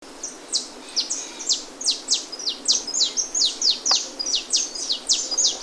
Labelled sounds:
Saffron Finch (Sicalis flaveola)
- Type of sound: song
- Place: Montanha, Espírito Santo, Brazil
- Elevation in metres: 190
- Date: 2018-02-27 06:30
- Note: FCF2420 - Fonoteca Casa da Floresta